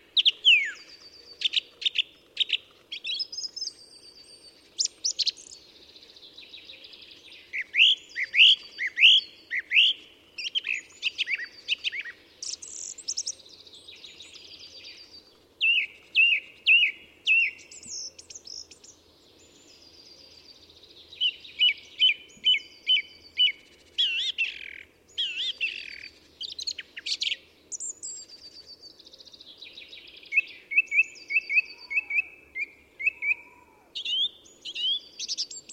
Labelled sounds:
Song Thrush (Turdus philomelos)
- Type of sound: song